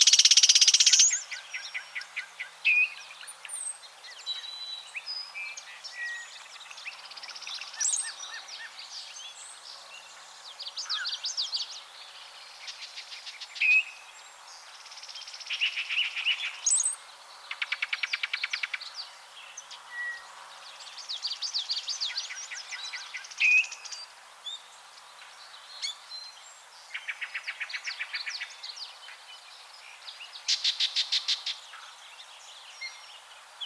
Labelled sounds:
Yellow-breasted Chat (Icteria virens)
- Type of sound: song